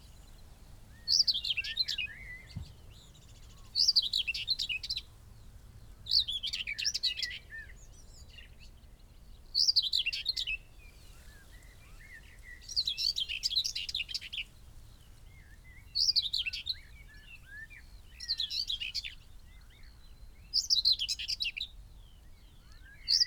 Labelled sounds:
Common Whitethroat (Curruca communis)
- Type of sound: song